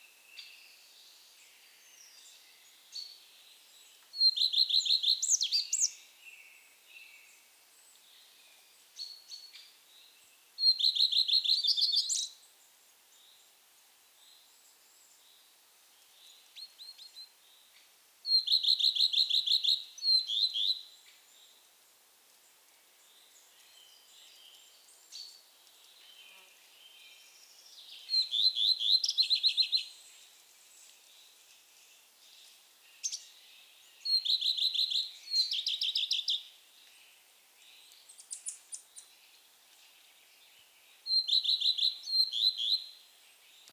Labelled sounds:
Common Redstart (Phoenicurus phoenicurus)
- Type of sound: song